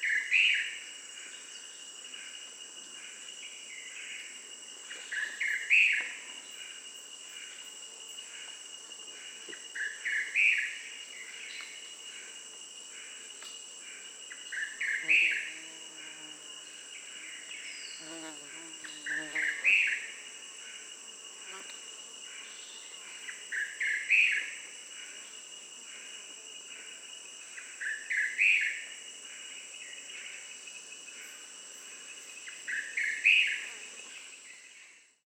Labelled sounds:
Yellow-bearded Greenbul (Criniger olivaceus)
- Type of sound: song